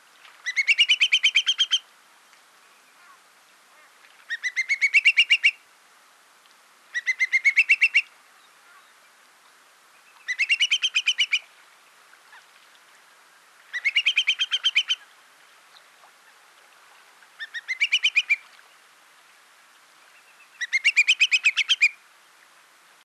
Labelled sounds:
Hudsonian Whimbrel (Numenius hudsonicus)
- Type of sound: flight call